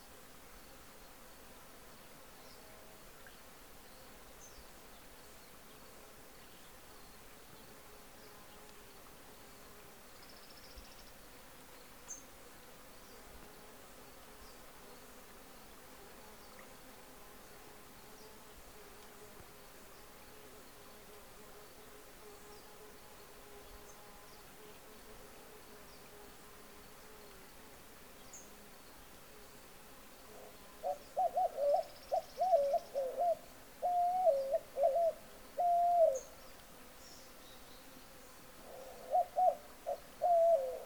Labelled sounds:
White-winged Dove (Zenaida asiatica)